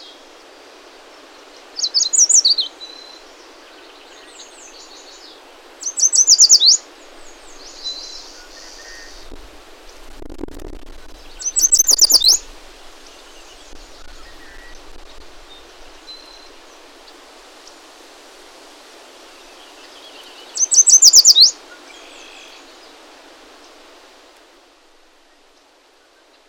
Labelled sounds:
American Yellow Warbler (Setophaga aestiva)